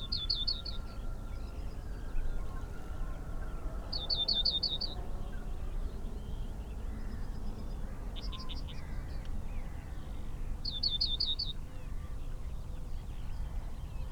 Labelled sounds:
Yellowhammer (Emberiza citrinella)